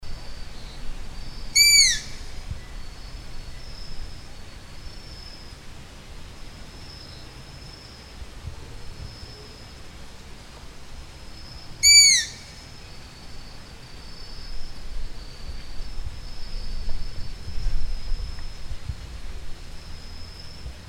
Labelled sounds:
Striped Owl (Asio clamator)
- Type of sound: call
- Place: Heredia, Heredia, Heredia Province, Costa Rica
- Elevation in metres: 1100
- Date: 2014-03-13 20:00
- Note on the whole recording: Individuo grabado en el parqueo de atrás de la Biblioteca de la UNA, Heredia